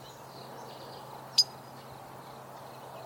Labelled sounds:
Blue Grosbeak (Passerina caerulea)
- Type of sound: call
- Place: Putah Creek Riparian Area, Davis, Yolo Cty, California, United States
- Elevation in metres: 20
- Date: 2019-06-01 07:30